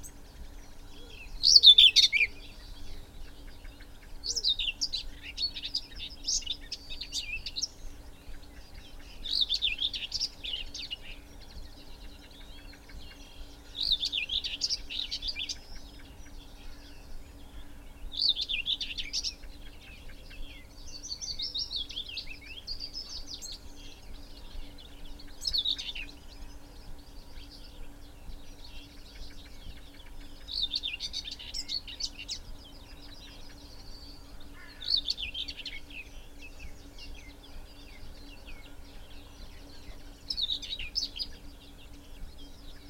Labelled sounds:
Common Whitethroat (Curruca communis)